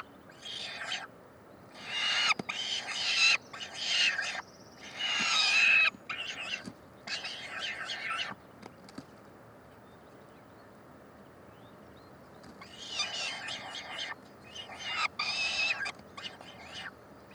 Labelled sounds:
Peregrine Falcon (Falco peregrinus)
- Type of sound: begging call